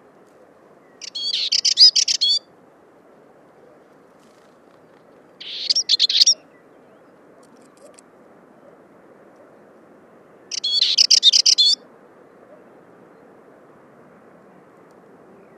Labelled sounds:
Dartford Warbler (Curruca undata)
- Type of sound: song